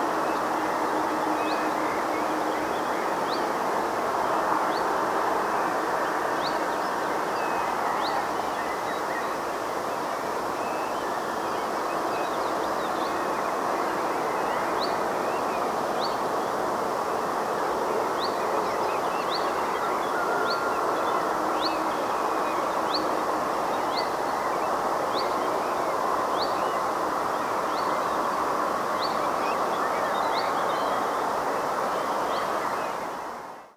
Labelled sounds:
Common Chiffchaff (Phylloscopus collybita)
- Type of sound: nocturnal flight call